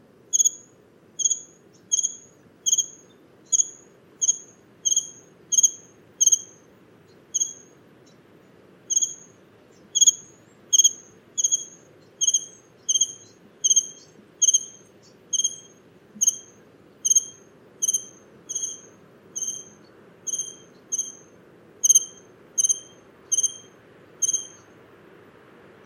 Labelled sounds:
Dark-backed Sibia (Heterophasia melanoleuca)
- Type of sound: call
- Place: Doi Inthanon National Park, Chiang Mai, Thailand
- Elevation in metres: 1600
- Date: 2015-02-23 08:30